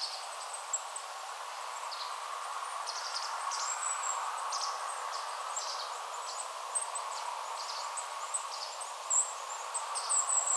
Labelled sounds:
Goldcrest (Regulus regulus)